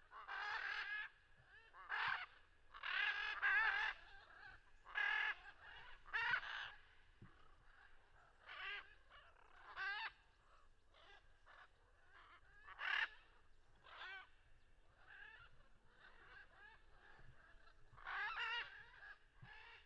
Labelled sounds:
Military Macaw (Ara militaris)